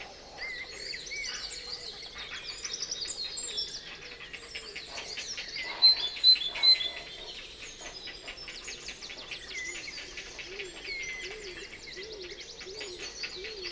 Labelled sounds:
Grey Heron (Ardea cinerea)